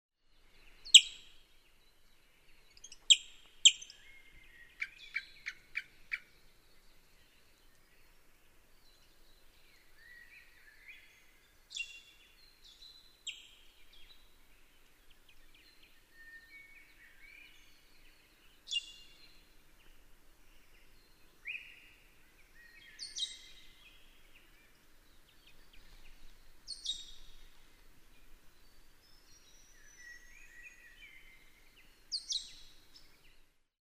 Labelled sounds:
Crescent Honeyeater (Phylidonyris pyrrhopterus)
- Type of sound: call
- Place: Waterfall Creek State Reserve, Bruny, Tasmania, Australia
- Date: 2023-10-31 07:00